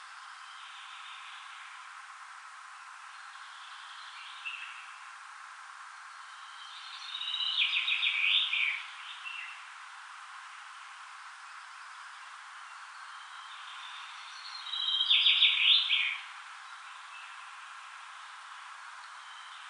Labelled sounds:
Common Chaffinch (Fringilla coelebs)
- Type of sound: song